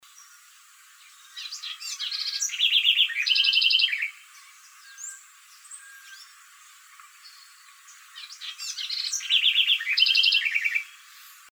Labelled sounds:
House Wren (Troglodytes aedon)
- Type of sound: song
- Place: Finca San Jorge, Morelia/Caquetá, Colombia
- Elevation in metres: 240
- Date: 2020-07-05 07:00